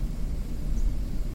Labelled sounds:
American Redstart (Setophaga ruticilla)
- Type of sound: flight call, nocturnal flight call, nfc
- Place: Dover, Kent County, Delaware, United States
- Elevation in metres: 10
- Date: 2016-08-04 03:00